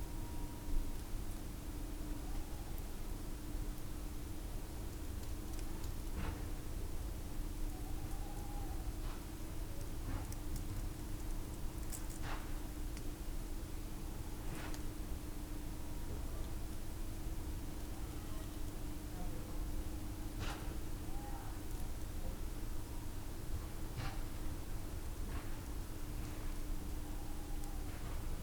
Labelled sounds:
Tawny Owl (Strix aluco)
- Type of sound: call